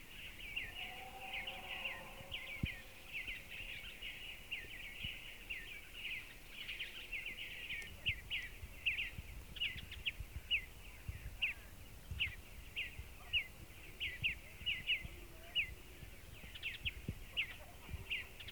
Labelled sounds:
Western Bluebird (Sialia mexicana)